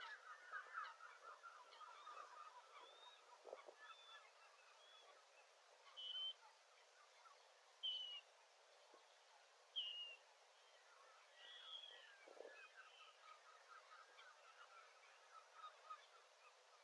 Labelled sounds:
Water Rail (Rallus aquaticus)
- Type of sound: call
- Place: Vendres, Hérault, Occitanie, France
- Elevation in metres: 0
- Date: 2019-03-16 06:45